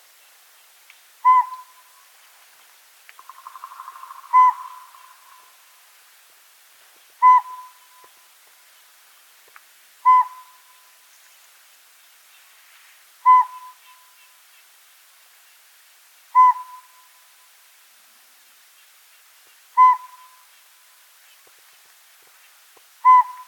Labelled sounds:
Northern Pygmy Owl (Glaucidium californicum)
- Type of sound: call